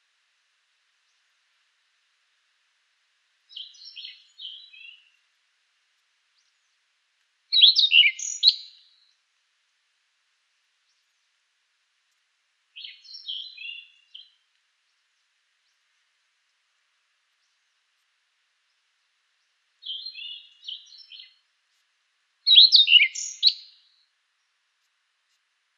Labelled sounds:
Orange-billed Nightingale-Thrush (Catharus aurantiirostris)
- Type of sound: song